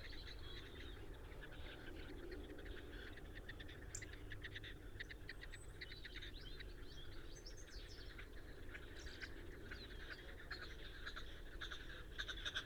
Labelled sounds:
Red-legged Partridge (Alectoris rufa)